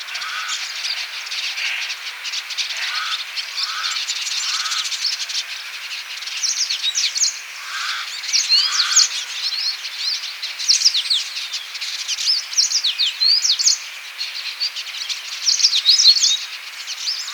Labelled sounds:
Village Indigobird (Vidua chalybeata)
- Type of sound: call, song
- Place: National Museums of Kenya, Nairobi, Kenya
- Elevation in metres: 1700
- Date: 2022-04-10 08:00
- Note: calls and song from a flock of males and females